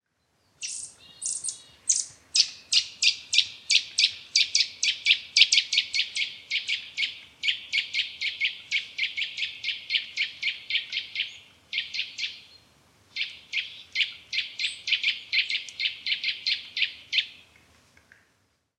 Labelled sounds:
Eurasian Nuthatch (Sitta europaea)
- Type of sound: call
- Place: Sönnerstgrundet, Umeå, Västerbottens län, Sweden
- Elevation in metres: 0
- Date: 2023-10-17 13:00